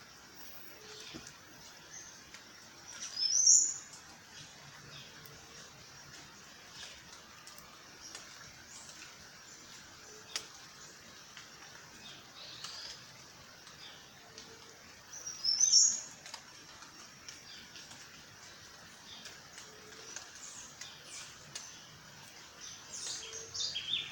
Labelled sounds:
Isthmian Wren (Cantorchilus elutus)